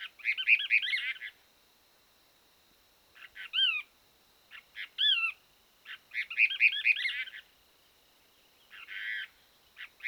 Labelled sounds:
Cassin's Kingbird (Tyrannus vociferans)